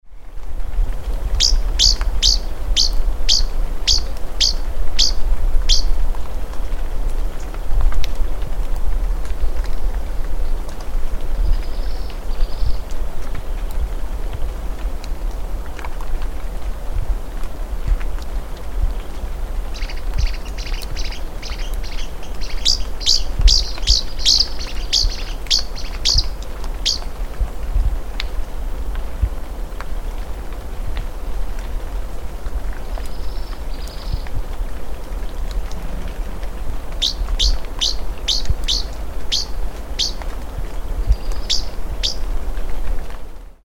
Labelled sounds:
Rufous-breasted Chat-Tyrant (Ochthoeca rufipectoralis)
- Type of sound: call
- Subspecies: rufipectoralis
- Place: Wayqechas, Manu Road, Cusco, Peru
- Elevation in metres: 2950
- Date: 2009-04-11 05:55